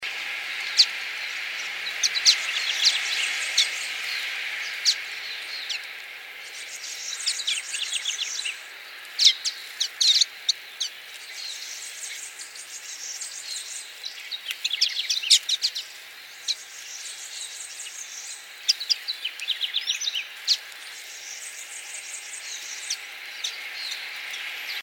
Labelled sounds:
Common Waxbill (Estrilda astrild)
- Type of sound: call
- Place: São Paulo city, Brazil
- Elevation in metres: 850
- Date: 2005-07-31 07:08
- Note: Beside a busy road in the city centre. A flock of about 12 birds feeding on seeds in tall grass